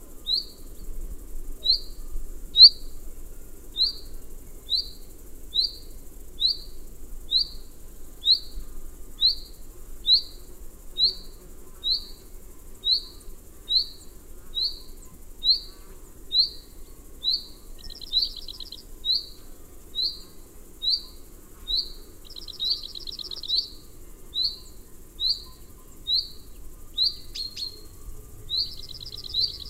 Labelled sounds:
Common Chaffinch (Fringilla coelebs)